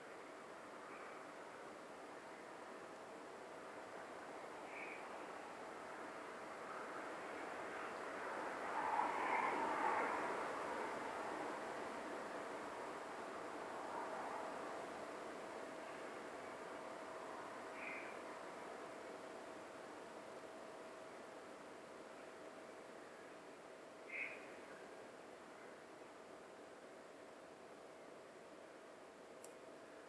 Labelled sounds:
Mallard (Anas platyrhynchos)
- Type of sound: call